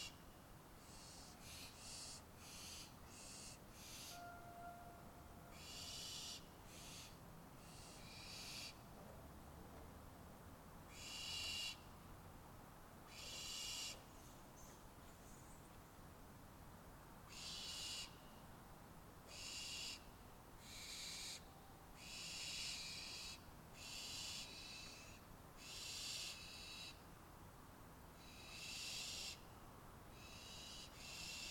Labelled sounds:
Western Barn Owl (Tyto alba)